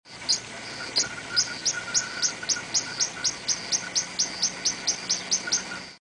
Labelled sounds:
Yellow-lored Tody-Flycatcher (Todirostrum poliocephalum)
- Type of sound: call
- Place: Road farm - Itabirito MG, Brazil
- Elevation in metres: 901
- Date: 2007-12-22 8:45